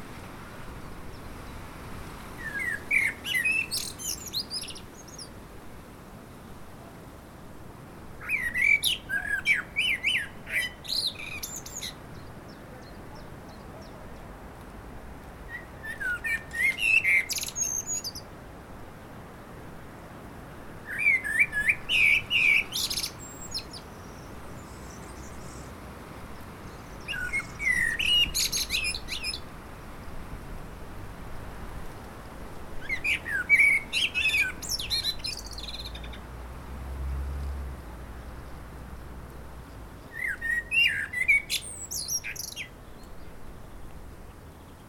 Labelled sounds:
Common Blackbird (Turdus merula)
- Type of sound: song